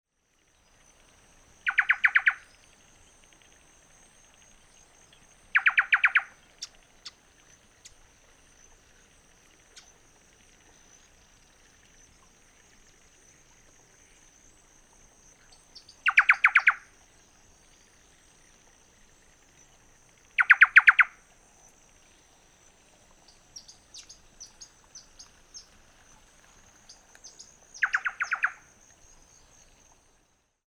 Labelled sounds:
Papyrus Gonolek (Laniarius mufumbiri)
- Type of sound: song
- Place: Mabamba Swamp, Uganda
- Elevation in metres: 1100
- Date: 2018-08-03 16:00
- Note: natural songs from a bird hidden at mid-height in a dense papyrus bed